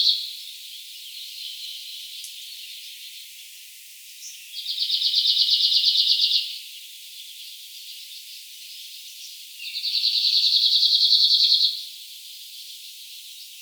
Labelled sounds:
Arctic Warbler (Phylloscopus borealis)
- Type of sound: song